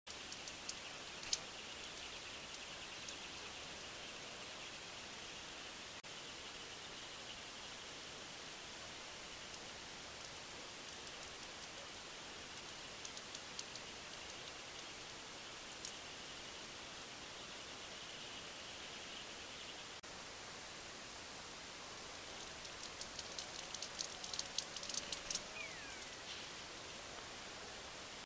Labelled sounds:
Corn Bunting (Emberiza calandra)
- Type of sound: flight call
- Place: arroyo algarbe, hinojos, huelva, andalucía, Spain
- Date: 2015-12-10
- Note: Un gran bando en vuelo mezclado con otras especies. Este lugar es un rico mosaico de ecosistemas cuyo cordón umbilical es un cauce de arroyo ahora seco por la falta de lluvias que hemos tenido este otoño. Hay alguna alameda con árboles de sorprendente tamaño, carrizal y tarajal, pero la mayor parte de la vegetación de las orillas ha desaparecido por la acción de los agricultores. Más allá hay una serie de eriales, viñedos, cercados de ganado, pinares, y restos de bosques de quercíneas. Las grabaciones han sido realizadas en un pequeño cauce afluente del arroyo principal que debe tener un manantial por lo cual es el único lugar que ofrece agua disponible en una gran distancia. Por este motivo hay allí montones de pajarillos que por la tarde se congregan para bañarse y beber. Otro motivo es que la vegetación riparia formada por un denso zarzal y zonas de carrizo se ha respetado